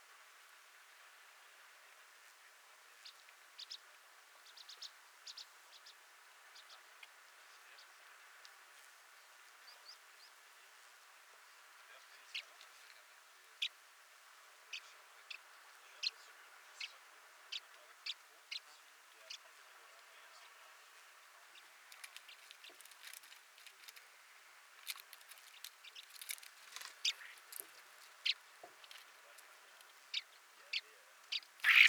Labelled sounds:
European Rock Pipit (Anthus petrosus)